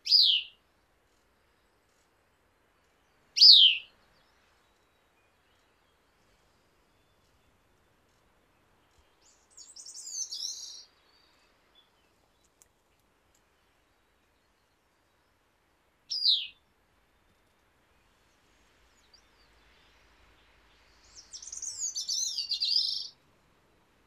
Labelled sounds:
Bicknell's Thrush (Catharus bicknelli)